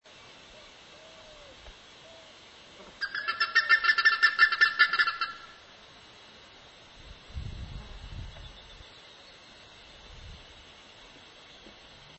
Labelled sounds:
Plumbeous Ibis (Theristicus caerulescens)
- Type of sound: song
- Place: El Soldado, Lavalleja, Uruguay
- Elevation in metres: 00
- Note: A pair singing,one begins and then the other starts singing